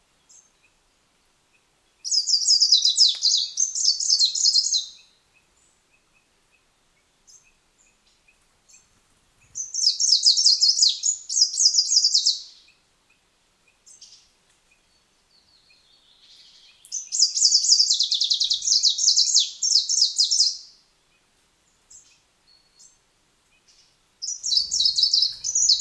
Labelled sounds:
Greenish Warbler (Phylloscopus trochiloides)
- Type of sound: song